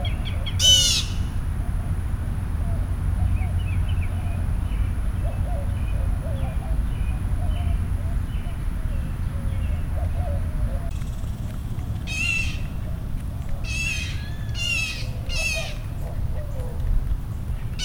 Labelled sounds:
Blue Jay (Cyanocitta cristata)
- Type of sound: song